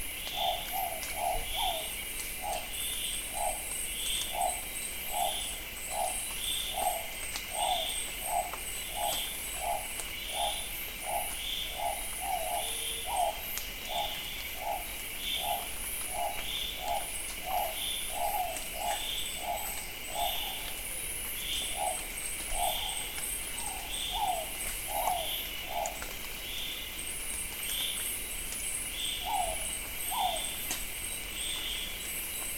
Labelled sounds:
Papuan Boobook (Ninox theomacha)
- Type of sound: song